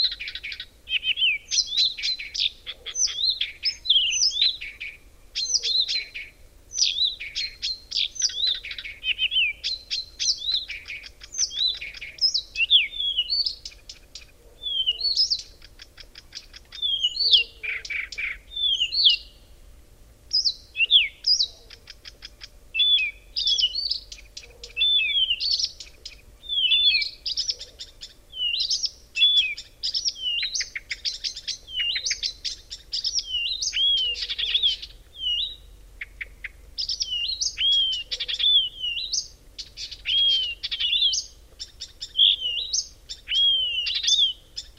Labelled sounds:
Blyth's Reed Warbler (Acrocephalus dumetorum)